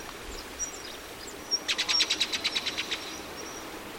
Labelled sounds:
Kessler's Thrush (Turdus kessleri)
- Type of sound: alarm call
- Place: Kanda Shan Pass, Qinghai, China
- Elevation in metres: 4300
- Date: 2014-07-07 10:30
- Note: Given while chasing a Grey-backed Shrike